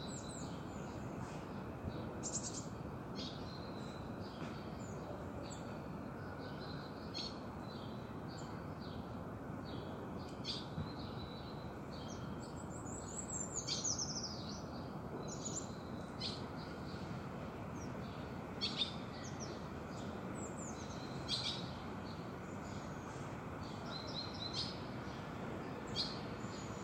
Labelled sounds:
Eurasian Treecreeper (Certhia familiaris)
- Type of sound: song